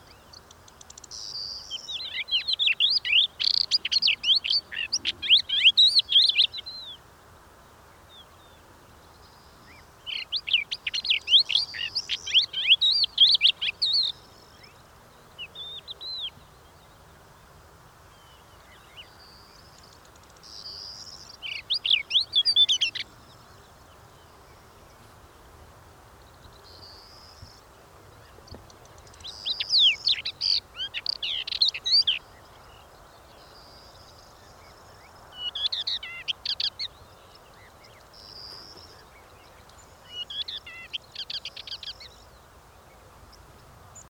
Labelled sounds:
Thekla's Lark (Galerida theklae)
- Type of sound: song